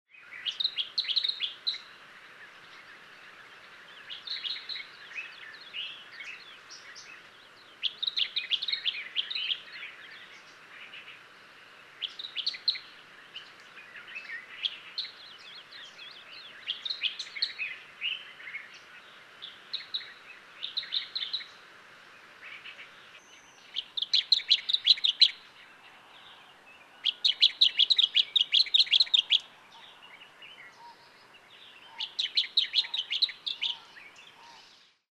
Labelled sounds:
Brown-headed Apalis (Apalis alticola)
- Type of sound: song
- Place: Mutanda Nature Lodge, North-Western province, Zambia
- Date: 2019-09-16 06:00